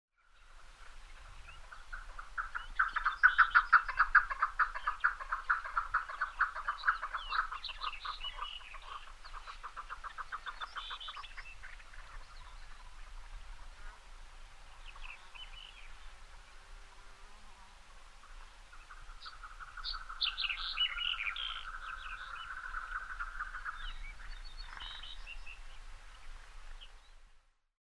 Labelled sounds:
Chukar Partridge (Alectoris chukar)
- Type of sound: song
- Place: Almaty region, Kazakhstan
- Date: 2023-05-26 13:00